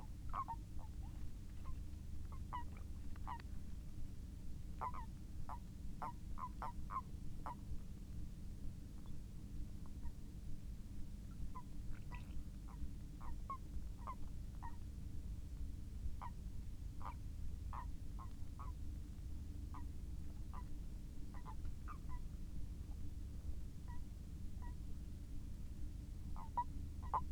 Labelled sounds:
Common Toad (Bufo bufo)
- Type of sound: advertisement call